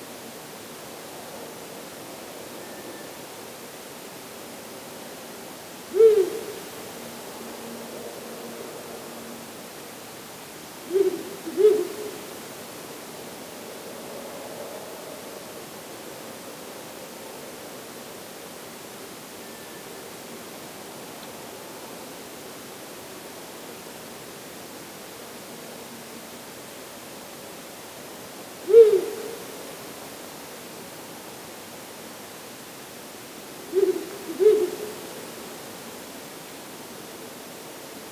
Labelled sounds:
Ural Owl (Strix uralensis)
- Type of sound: duet